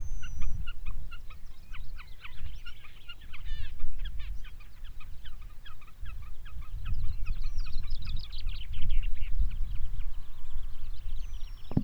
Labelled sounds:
Common Snipe (Gallinago gallinago)
- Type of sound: song
- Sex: male
- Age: adult
- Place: Escampadouro, Angra do Heroísmo, Azores, Portugal
- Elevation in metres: 500
- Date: 2022-06-03 11:00